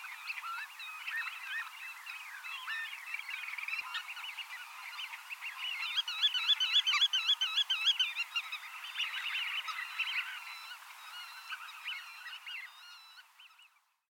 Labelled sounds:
Eurasian Wigeon (Mareca penelope)
- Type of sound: call